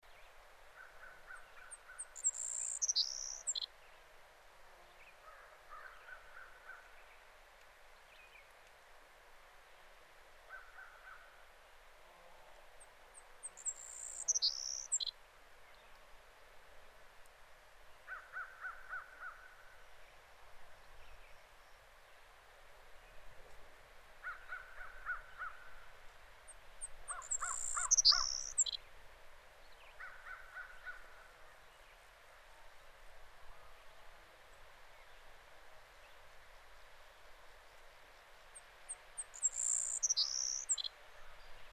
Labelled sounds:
Savannah Sparrow (Passerculus sandwichensis)
- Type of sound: song
- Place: Lavell Township (near Zim), St. Louis County, Minnesota, United States
- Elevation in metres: 400
- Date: 2021-06-17 15:12